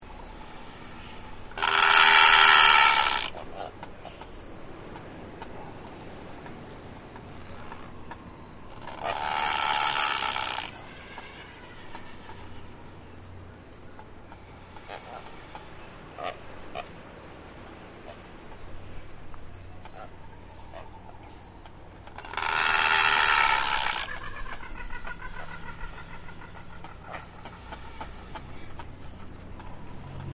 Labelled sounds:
Red-footed Booby (Sula sula)
- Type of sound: song
- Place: Isla Genovesa (landing beach), Galapagos, Ecuador
- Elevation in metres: 3
- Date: 2011-04-05 16:55
- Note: Loud guttural croaks from bird at close range in breeding colony